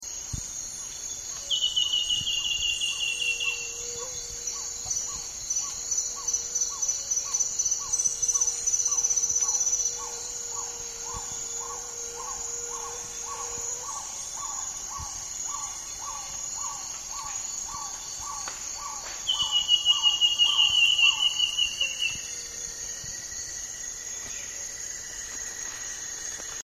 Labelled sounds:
Allpahuayo Antbird (Percnostola arenarum)
- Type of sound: song
- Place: Tierra Blanca, Loreto, Peru
- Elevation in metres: 150
- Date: 2008-05-12